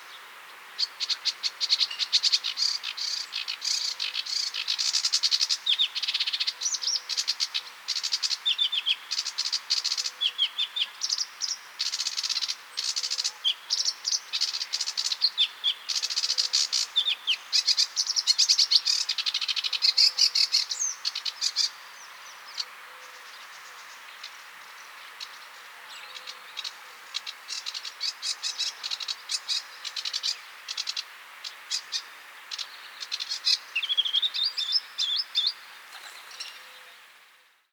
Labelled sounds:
Sedge Warbler (Acrocephalus schoenobaenus)
- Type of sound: song